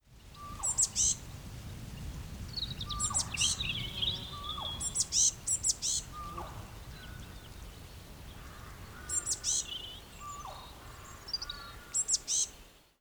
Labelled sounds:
Eurasian Blue Tit (Cyanistes caeruleus)
- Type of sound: call
- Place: Roussayrolles, Tarn, Occitanie, France
- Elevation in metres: 480
- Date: 2017-03-11 14:00